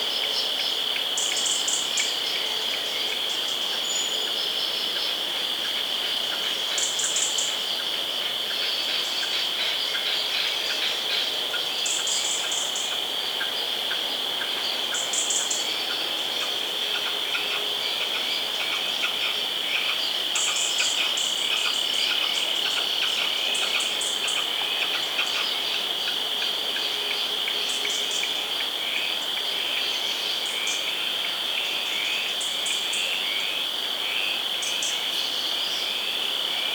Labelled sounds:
Red-legged Partridge (Alectoris rufa)
- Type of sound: song